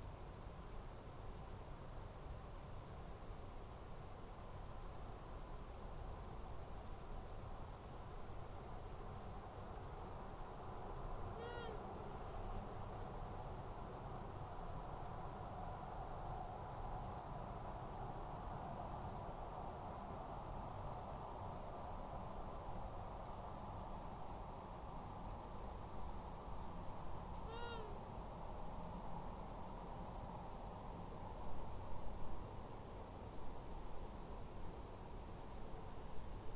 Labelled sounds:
Long-eared Owl (Asio otus)
- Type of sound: song